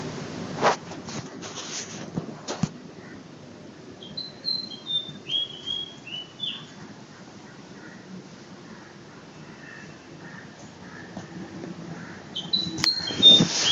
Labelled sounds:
White-spotted Fantail (Rhipidura albogularis)
- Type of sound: song
- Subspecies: albogularis
- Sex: male
- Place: Thane, Maharashtra, India
- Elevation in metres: 10
- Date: 2013-06-28 05:30
- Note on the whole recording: mobile phone recording unedited